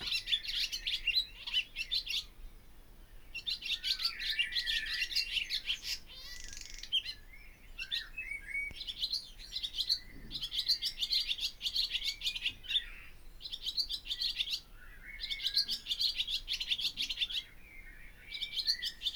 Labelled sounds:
Barn Swallow (Hirundo rustica)
- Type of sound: song